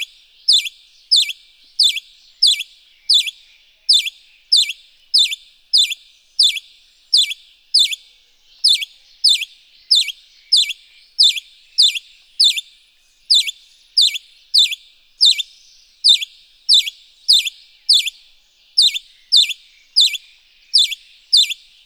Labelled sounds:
Orange-throated Tanager (Wetmorethraupis sterrhopteron)
- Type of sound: dawn song